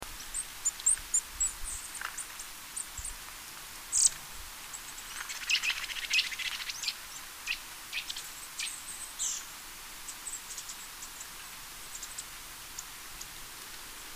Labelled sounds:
Eurasian Nuthatch (Sitta europaea)
- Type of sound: call, conflict call
- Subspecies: caesia
- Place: Belsk Duży (near Mała Wieś), Grójec County, Masovian Voivodeship, Poland
- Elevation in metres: 190
- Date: 2013-02-20 12:00